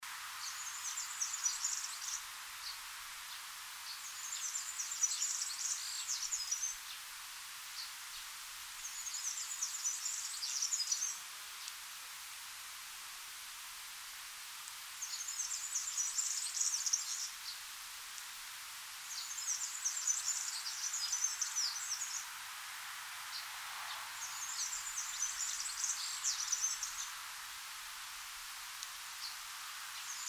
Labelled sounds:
European Serin (Serinus serinus)
- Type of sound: song
- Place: Mammendorf, Oberbayern, Bayern, Germany
- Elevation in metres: 550
- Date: 2017-06-19 11:30